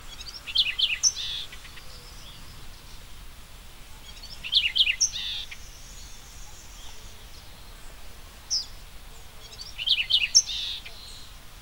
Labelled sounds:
House Wren (Troglodytes aedon)
- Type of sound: song
- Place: Sabana de Piedra - Santa Maria road, Monagas 800 -, Venezuela
- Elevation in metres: 1000
- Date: 2003-08-01 10:00